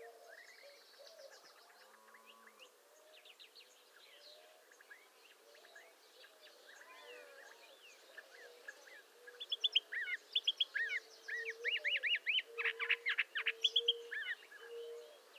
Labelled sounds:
Curve-billed Thrasher (Toxostoma curvirostre)